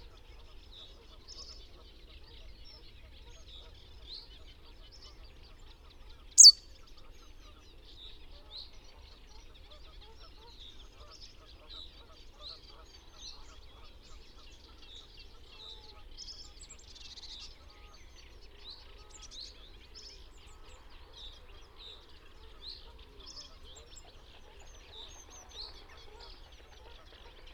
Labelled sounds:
Cetti's Warbler (Cettia cetti)
- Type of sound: song